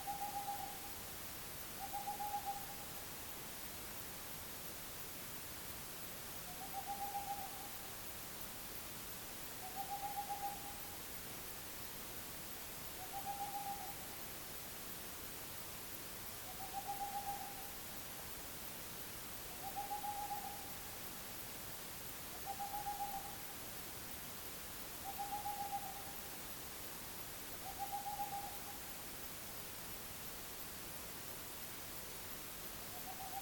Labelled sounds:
Boreal Owl (Aegolius funereus)